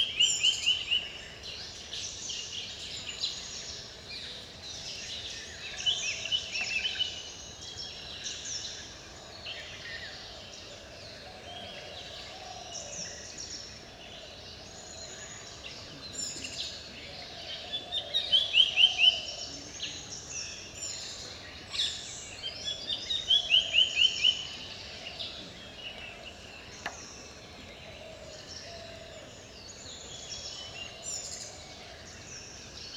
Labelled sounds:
Black-headed Cuckooshrike (Lalage melanoptera)